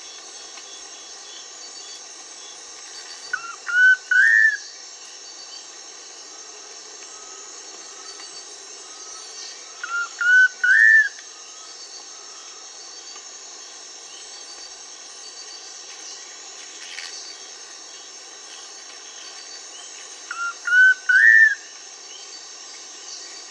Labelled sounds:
Choco Poorwill (Nyctiphrynus rosenbergi)
- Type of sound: song